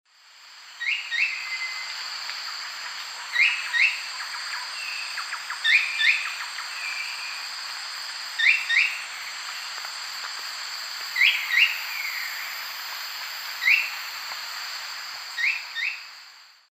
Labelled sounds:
Dwarf Tyrant-Manakin (Tyranneutes stolzmanni)
- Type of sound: call
- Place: Sucumbíos: 'La Selva Jungle Lodge', n bank Río Napo, Ecuador
- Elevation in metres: 220